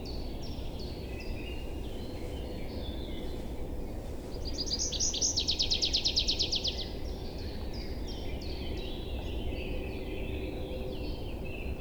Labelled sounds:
Tree Pipit (Anthus trivialis)
- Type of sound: song